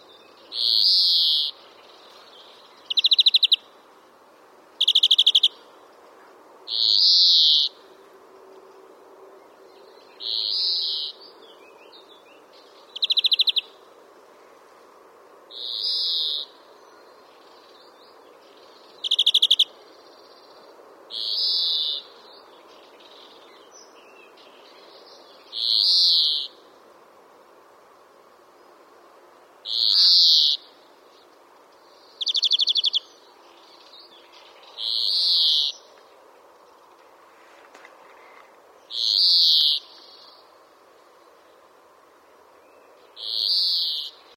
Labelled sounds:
European Greenfinch (Chloris chloris)